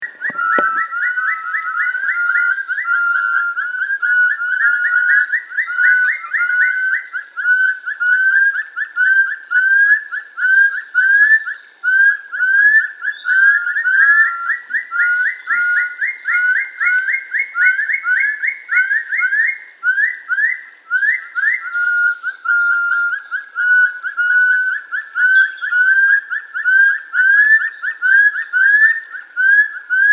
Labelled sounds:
Rufous-throated Partridge (Arborophila rufogularis)
- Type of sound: call, song
- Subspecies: tickelli
- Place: Ang Ka Summit Trail, Doi Inthanon National Park, Thailand
- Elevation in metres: 2600
- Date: 2017-04-01 07:30
- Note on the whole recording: 4 birds on damp slope by track down towards military memorial. One bird leading the singing from on top of a log. Not clear how many birds of the four were calling